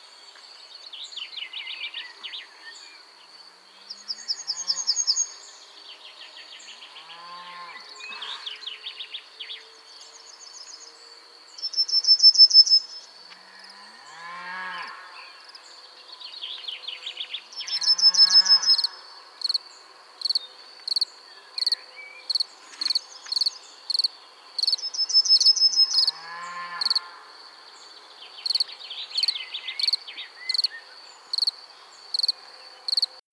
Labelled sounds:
Yellowhammer (Emberiza citrinella)
- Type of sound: song